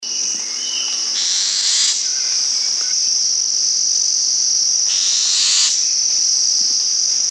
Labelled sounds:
Rufous-naped Bellbird (Aleadryas rufinucha)
- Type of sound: call, song
- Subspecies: niveifrons
- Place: 'Ambua Lodge', Southern Highlands, Papua New Guinea
- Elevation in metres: 2100
- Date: 1990-07-18 07:00